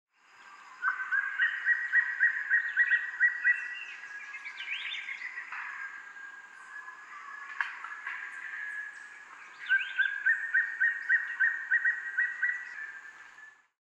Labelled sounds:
Wing-barred Piprites (Piprites chloris)
- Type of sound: song
- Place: Mozeskreek area, W Suriname, Suriname
- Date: 2014-03-11 10:30